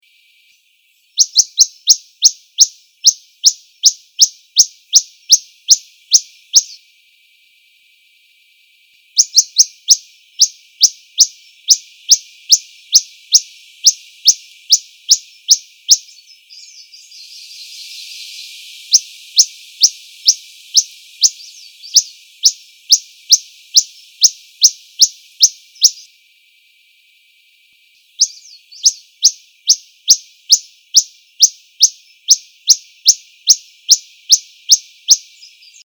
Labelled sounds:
Chinese Leaf Warbler (Phylloscopus yunnanensis)
- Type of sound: call
- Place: Wuling Shan Nature Reserve, Hebei Province, China
- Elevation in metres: 1800
- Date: 2021-06-19 08:13